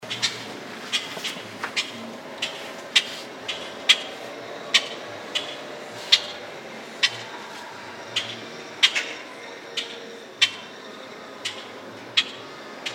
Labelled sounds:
Great-tailed Grackle (Quiscalus mexicanus)
- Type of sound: call
- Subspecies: monsoni
- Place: Madera, Madera, Chihuahua, Mexico
- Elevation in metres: 2000
- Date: 2013-08-10 17:11